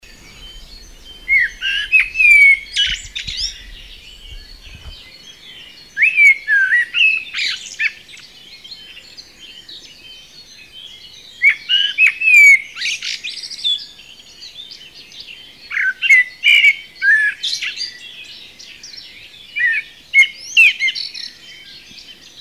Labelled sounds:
Common Blackbird (Turdus merula)
- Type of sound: song
- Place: Konvalvej, Hundested, Denmark
- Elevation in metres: 8
- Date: 2020-06-17 04:10